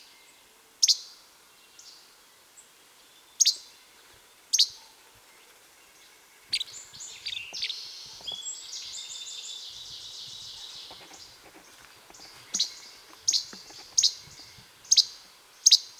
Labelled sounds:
Least Flycatcher (Empidonax minimus)